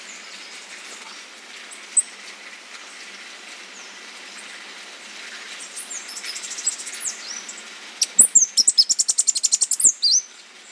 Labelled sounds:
Sooty-capped Bush Tanager (Chlorospingus pileatus)
- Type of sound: song